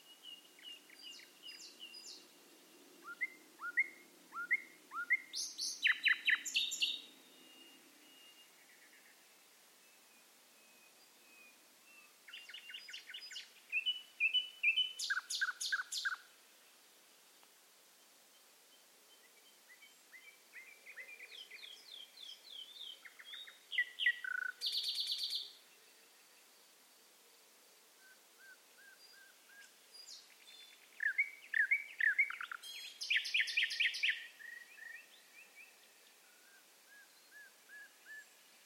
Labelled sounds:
Common Nightingale (Luscinia megarhynchos)
- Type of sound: song